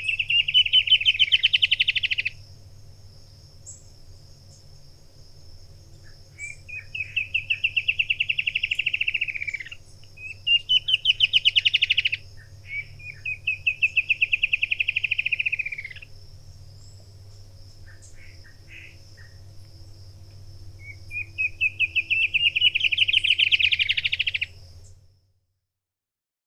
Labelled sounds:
Pygmy Antwren (Myrmotherula brachyura)
- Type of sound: song